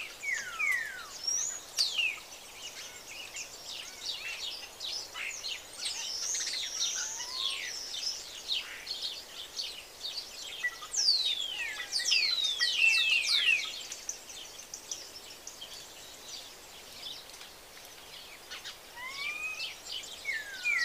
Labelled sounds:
Spotless Starling (Sturnus unicolor)
- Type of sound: call